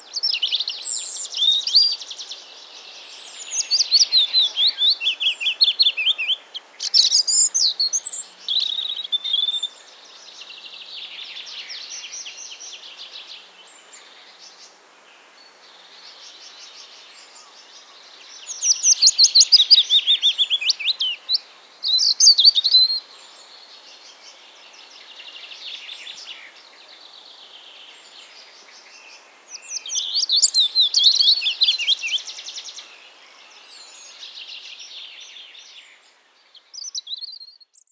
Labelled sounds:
Willow Warbler (Phylloscopus trochilus)
- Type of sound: song